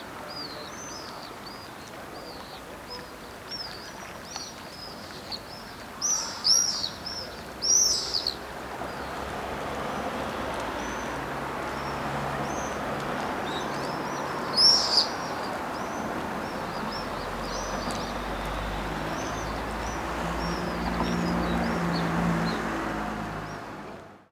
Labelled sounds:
Pallid Swift (Apus pallidus)
- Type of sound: flight call